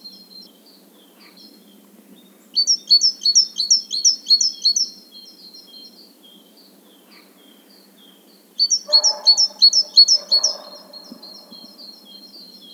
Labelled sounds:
Great Tit (Parus major)
- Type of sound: song